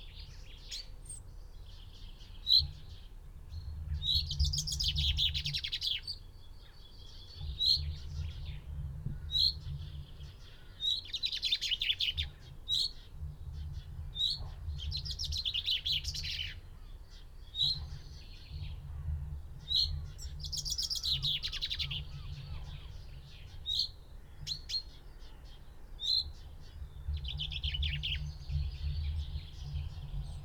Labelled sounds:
Common Chaffinch (Fringilla coelebs)